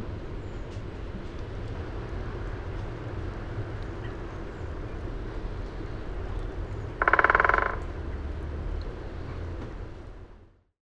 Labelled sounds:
Great Spotted Woodpecker (Dendrocopos major)
- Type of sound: drumming